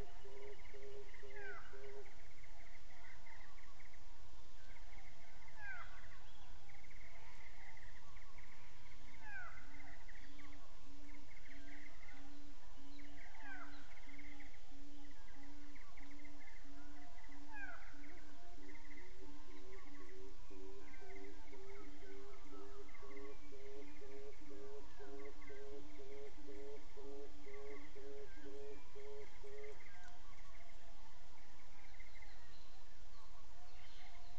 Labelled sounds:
Red-backed Buttonquail (Turnix maculosus)
- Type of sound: duet